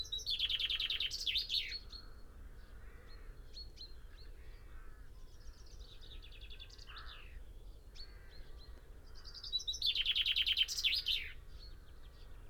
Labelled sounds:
Common Chaffinch (Fringilla coelebs)
- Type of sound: song
- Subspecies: coelebs
- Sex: male
- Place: Ryedale District (near West Heslerton), North Yorkshire, England, United Kingdom
- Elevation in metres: 160
- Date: 2018-03-28 05:39